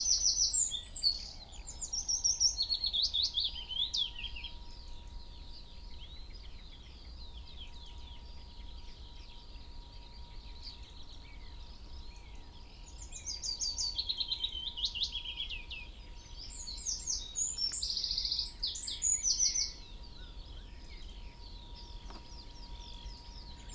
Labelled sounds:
Willow Warbler (Phylloscopus trochilus)
- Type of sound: song
- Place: Ryedale District (near West Heslerton), North Yorkshire, England, United Kingdom
- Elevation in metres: 150
- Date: 2017-05-23 07:15
- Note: Willow warbler song ... not filtered ... open lavalier mics clipped to T bar fastened to tripod ... background noise